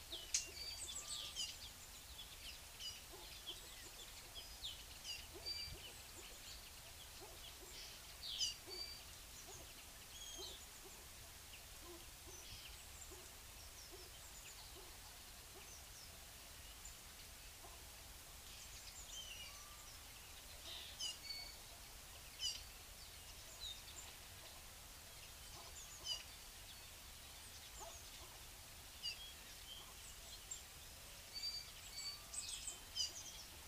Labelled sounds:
Eurasian Blackcap (Sylvia atricapilla)
- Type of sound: call